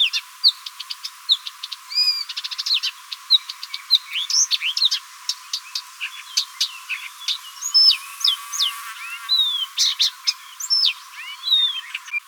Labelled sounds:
Blyth's Reed Warbler (Acrocephalus dumetorum)
- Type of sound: song